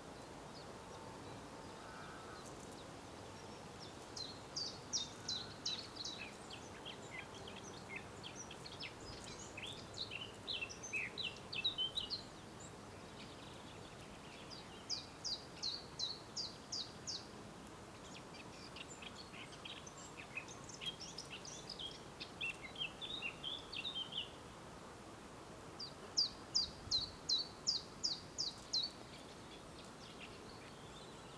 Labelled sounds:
Common Chiffchaff (Phylloscopus collybita)
- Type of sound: song